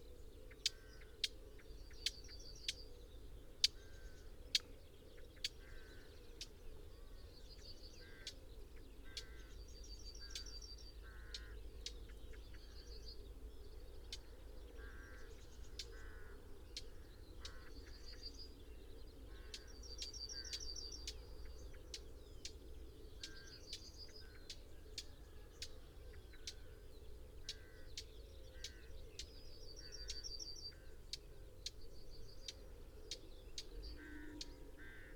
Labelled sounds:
Lesser Whitethroat (Curruca curruca)
- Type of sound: call